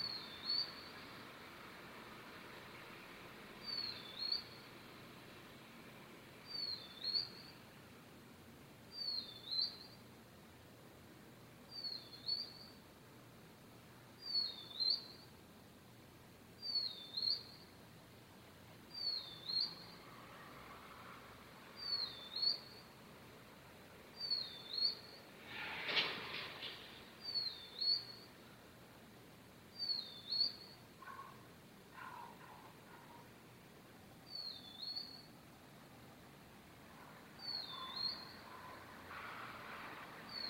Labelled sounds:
Band-winged Nightjar (Systellura longirostris)
- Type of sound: song